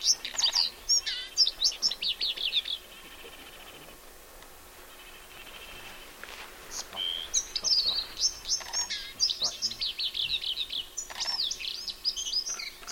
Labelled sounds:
Przevalski's Redstart (Phoenicurus alaschanicus)
- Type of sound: song